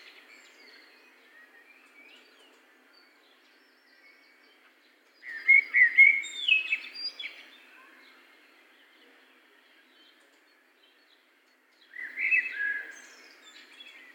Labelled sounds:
Common Blackbird (Turdus merula)
- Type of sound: song